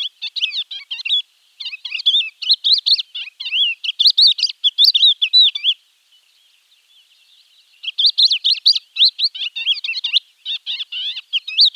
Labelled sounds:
Thekla's Lark (Galerida theklae)